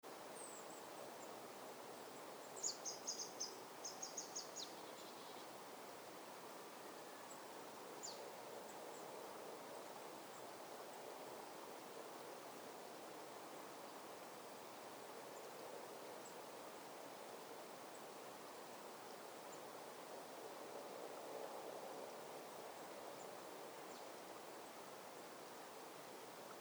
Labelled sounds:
Marsh Tit (Poecile palustris)
- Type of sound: call
- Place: Bobingen / Schwettinger -in Bayern, Germany
- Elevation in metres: 516
- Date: 2018-11-10